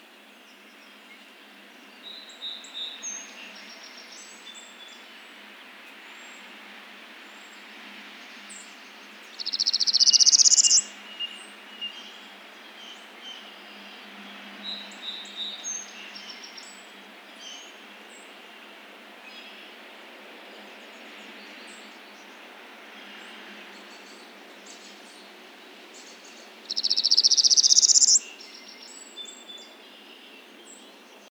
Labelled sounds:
Northern Parula (Setophaga americana)
- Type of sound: song